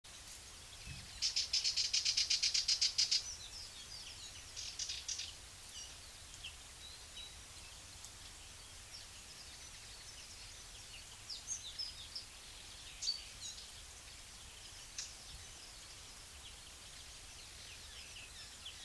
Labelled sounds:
Sardinian Warbler (Curruca melanocephala)
- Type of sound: call
- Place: arroyo algarbe, hinojos, huelva, andalucía, Spain
- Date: 2016-01-14